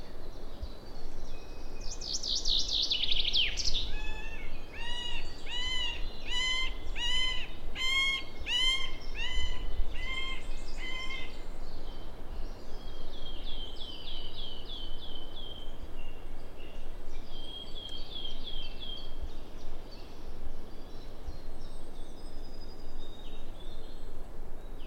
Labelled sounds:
Middle Spotted Woodpecker (Dendrocoptes medius)
- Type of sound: song